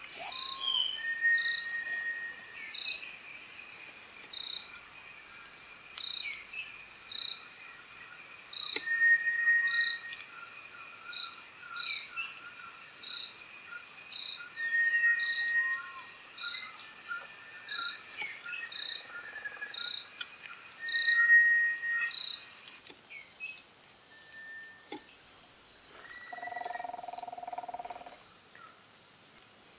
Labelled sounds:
Cinereous Tinamou (Crypturellus cinereus)
- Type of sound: song
- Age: adult
- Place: Porto Franco, Maranhão Ecopousada Brasil, Brazil
- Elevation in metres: 280
- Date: 2022-12-07 8:10
- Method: in the hand